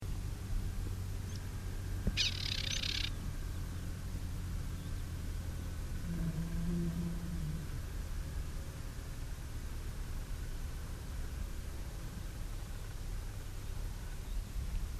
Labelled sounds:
Asian Desert Warbler (Curruca nana)
- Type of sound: call, song
- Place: Golestan, Iran
- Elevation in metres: -10
- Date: 2001-03-01